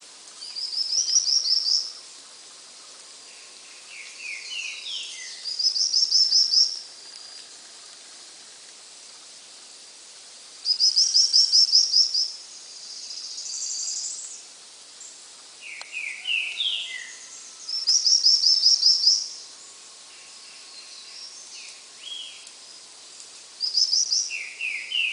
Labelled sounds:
Creamy-bellied Gnatcatcher (Polioptila lactea)
- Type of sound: song
- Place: Itá, Santa Catarina, Brazil
- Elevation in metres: 500
- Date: 2012-10-04 08:34